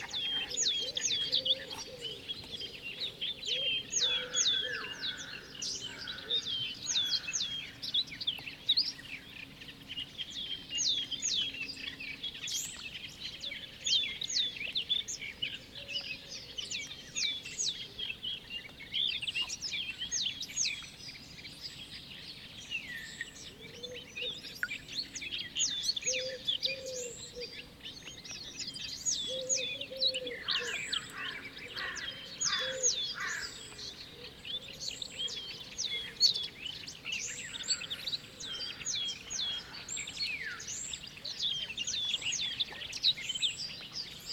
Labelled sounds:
Willow Tit (Poecile montanus)
- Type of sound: song
- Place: Dahme-Spreewald (near Heidesee), Brandenburg, Germany
- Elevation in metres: 40
- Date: 2019-06-03 05:09